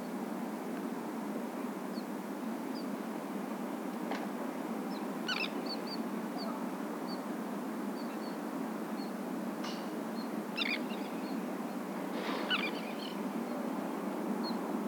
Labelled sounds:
Elegant Tern (Thalasseus elegans)
- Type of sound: call